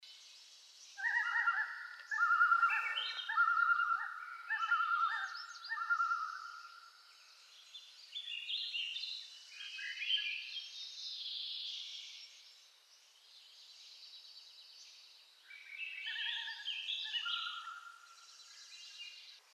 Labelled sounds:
Common Loon (Gavia immer)
- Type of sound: flight call
- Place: Heather-Dina Provincial Park, near Mackenzie, British Columbia, Canada
- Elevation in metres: 700
- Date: 2014-06-21 05:33